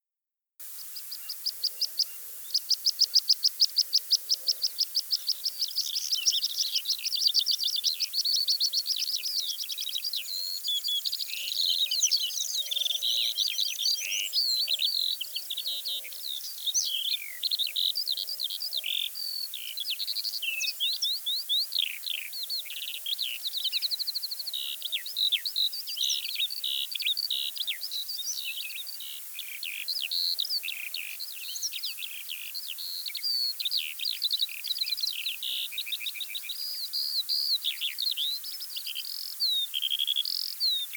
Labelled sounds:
Eurasian Skylark (Alauda arvensis)
- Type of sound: song
- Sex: male
- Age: adult
- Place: Raistinger Wiesen, near Raisting, Oberbayern, Bayern, Germany
- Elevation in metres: 550
- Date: 2022-05-01 09:11
- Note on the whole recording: two Fieldlarks sing over the Whinchat protection areal